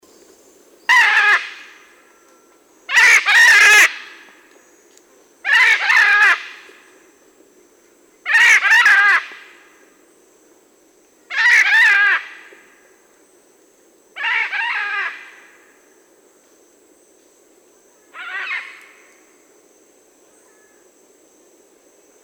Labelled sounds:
Scarlet Macaw (Ara macao)
- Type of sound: flight call
- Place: Brazil Pousada Thaimaçu. Rio São Benedito, Brazil
- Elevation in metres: 180
- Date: 2003-04-08 09:01